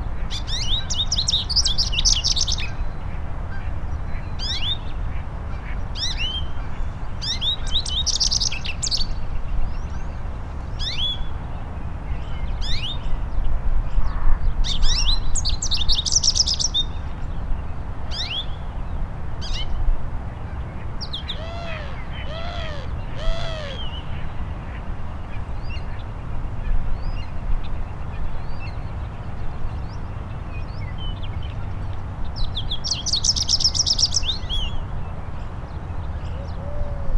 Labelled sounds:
American Goldfinch (Spinus tristis)
- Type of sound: song